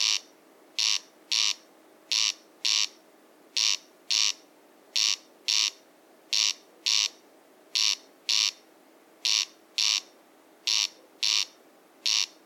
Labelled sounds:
Corn Crake (Crex crex)
- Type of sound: song